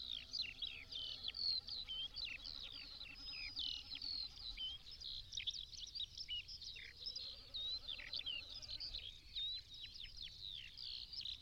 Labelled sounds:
Common Snipe (Gallinago gallinago)